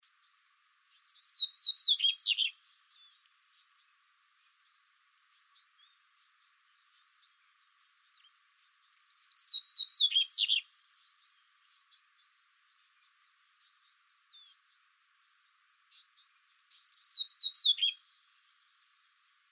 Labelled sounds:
Yellow-bellied Seedeater (Sporophila nigricollis)
- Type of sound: song
- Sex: male
- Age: adult
- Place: Patrocínio, Minas Gerais State, Brazil
- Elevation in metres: 950
- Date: 2022-03-29 07:00